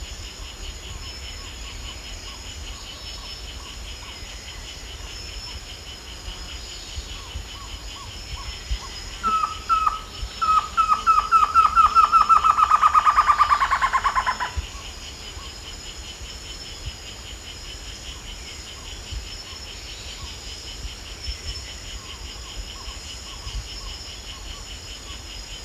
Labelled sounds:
White-tailed Trogon (Trogon chionurus)
- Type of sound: song